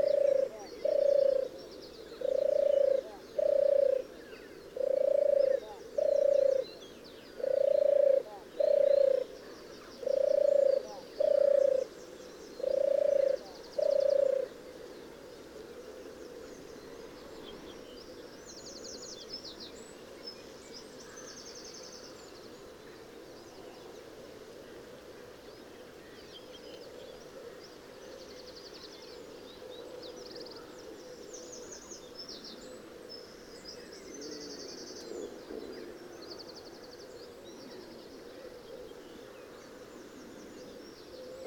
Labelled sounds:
European Turtle Dove (Streptopelia turtur)
- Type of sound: song